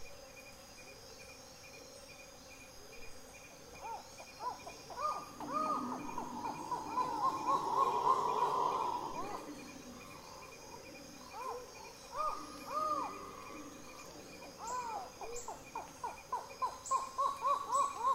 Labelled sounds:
Collared Forest Falcon (Micrastur semitorquatus)